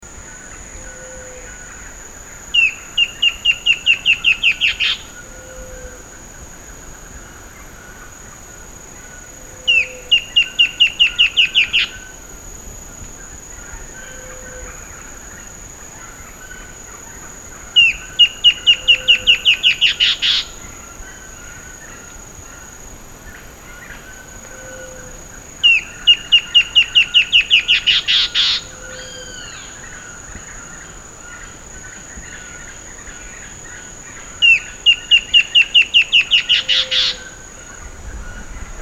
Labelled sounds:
Spix's Warbling Antbird (Hypocnemis striata)
- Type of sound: song
- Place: Novo Repartimento, Pará, Brazil
- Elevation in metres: 90
- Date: 2015-01-17 07:00